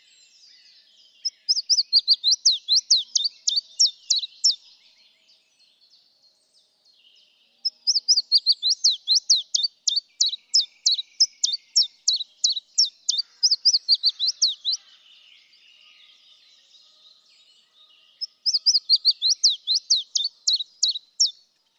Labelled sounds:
Common Chiffchaff (Phylloscopus collybita)